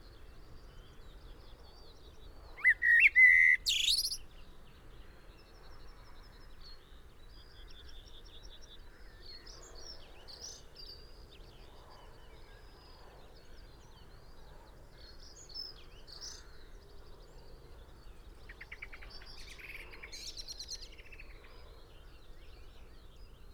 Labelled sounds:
Common Blackbird (Turdus merula)
- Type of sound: call, song
- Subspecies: merula
- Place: Ryedale District (near West Lutton), North Yorkshire, England, United Kingdom
- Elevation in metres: 100
- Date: 2022-05-18 07:03